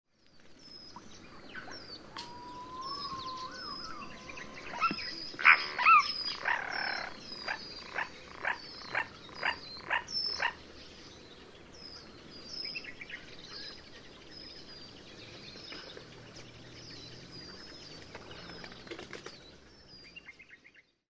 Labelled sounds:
Bruce's Green Pigeon (Treron waalia)
- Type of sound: call
- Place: Wadi Darbat, Dhofar, Oman
- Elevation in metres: 280
- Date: 2014-01-04 08:10
- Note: Different bird to XC371211. Individual feeding in upper strata of fig trees in riverine forest. Moving about from time to time an calling in between . Recording Equipment: Telinga Pro 7 Stereo Dat Mic, Sounddevices 702